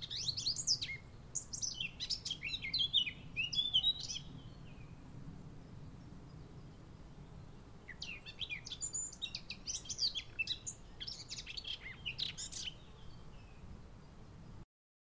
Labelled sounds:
Eurasian Blackcap (Sylvia atricapilla)
- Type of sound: song